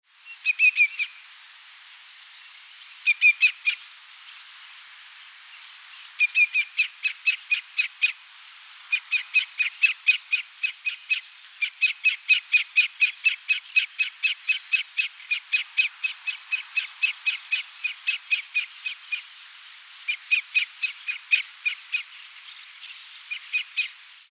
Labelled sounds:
Lesser Yellowlegs (Tringa flavipes)
- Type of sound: song
- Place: Ecilda Paulier, San Jose, Uruguay
- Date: 2004-01-20